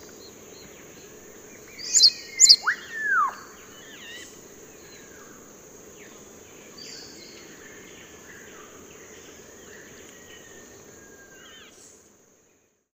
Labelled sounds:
Mao (Gymnomyza samoensis)
- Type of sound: song